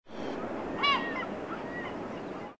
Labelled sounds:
Yellow-legged Gull (Larus michahellis)
- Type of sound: call
- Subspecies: atlantis
- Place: Montaña Clara, Lanzarote, Las Palmas, Canary Islands, Spain
- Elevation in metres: 200
- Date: 2020-04-02 07:00